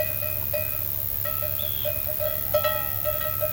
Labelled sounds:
Dunlin (Calidris alpina)
- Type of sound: nocturnal flight call
- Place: Sare, Pyrénées-Atlantiques, Nouvelle-Aquitaine, France
- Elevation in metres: 440
- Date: 2021-08-16 04:32